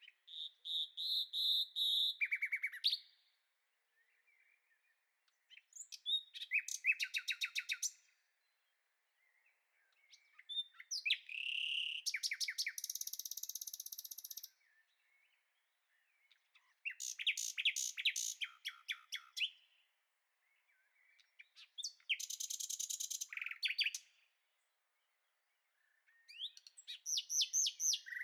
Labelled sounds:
Common Nightingale (Luscinia megarhynchos)
- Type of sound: song